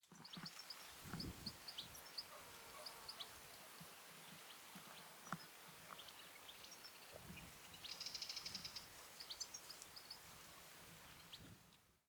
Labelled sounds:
European Goldfinch (Carduelis carduelis)
- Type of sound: call
- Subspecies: parva
- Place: Maxorata (near Betancuria), Las Palmas, Canarias, Spain
- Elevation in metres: 220
- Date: 2016-04-08 12:00